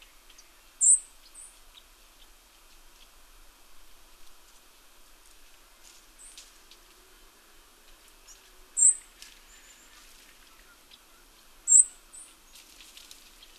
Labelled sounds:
Red Fox Sparrow (Passerella iliaca)
- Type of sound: flight call